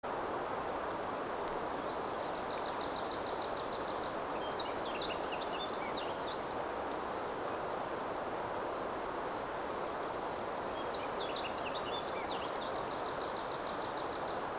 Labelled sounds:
Arctic Warbler (Phylloscopus borealis)
- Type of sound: song
- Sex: male
- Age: adult
- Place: Momskiy Natsional'nyy Ulus, Sakha Republic, Russian Federation
- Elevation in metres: 420
- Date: 2021-06-16 21:30